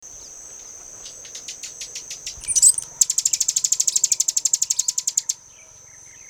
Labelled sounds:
Red-chested Sunbird (Cinnyris erythrocercus)
- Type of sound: song
- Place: Lake Kanyaboli, Siaya, Kenya
- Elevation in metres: 1100
- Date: 2020-03-04 09:00